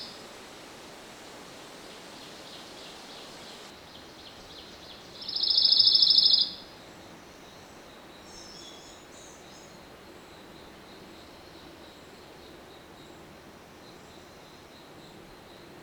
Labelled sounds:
Pine Warbler (Setophaga pinus)
- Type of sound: song